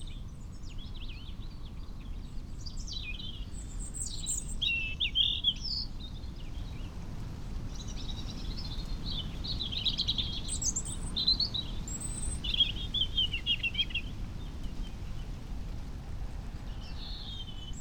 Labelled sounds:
European Robin (Erithacus rubecula)
- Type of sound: song